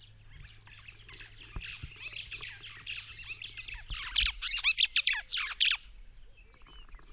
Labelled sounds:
White-browed Sparrow-Weaver (Plocepasser mahali)
- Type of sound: flight call, song
- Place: Lake Natron Tented Camp, Tanzania
- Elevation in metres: 600
- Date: 2017-02-17 06:45
- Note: Natural vocalization from several birds flying into nest